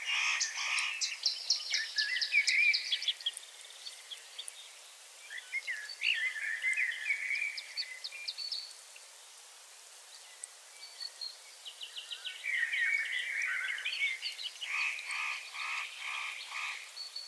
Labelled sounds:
Spotted Nutcracker (Nucifraga caryocatactes)
- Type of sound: call